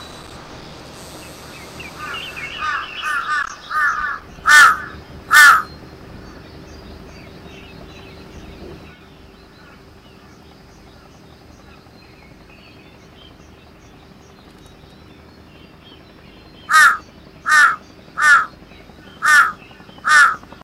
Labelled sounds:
Large-billed Crow (Corvus macrorhynchos)
- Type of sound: call